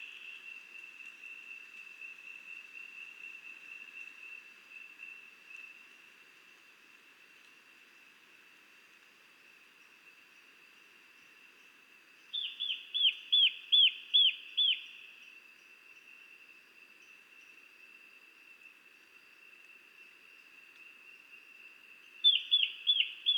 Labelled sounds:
Black-headed Antbird (Percnostola rufifrons)
- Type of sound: song
- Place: Brownsberg, Brokopondo, Suriname
- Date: 2014-03-19 07:00
- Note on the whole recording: ID certainty 80%. Too high-pitched for this species?